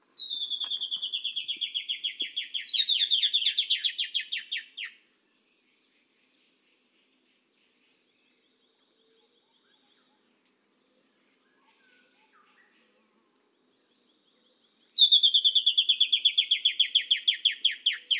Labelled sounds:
White-bellied Antbird (Myrmeciza longipes)
- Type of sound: song
- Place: Mana Dulce, Tolima, Colombia
- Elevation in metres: 380
- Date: 2017-01-21 07:00